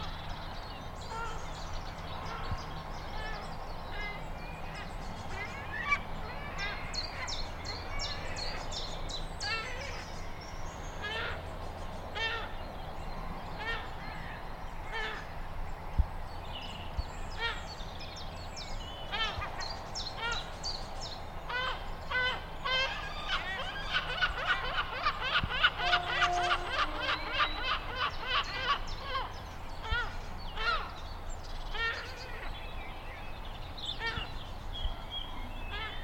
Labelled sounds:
Lesser Black-backed Gull (Larus fuscus)